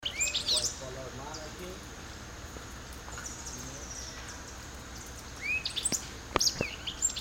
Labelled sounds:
Olive-backed Euphonia (Euphonia gouldi)
- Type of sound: song
- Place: Río Santiago Nature Resort, Masica, Atlántida, Honduras
- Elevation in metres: 160
- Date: 2015-10-21 06:30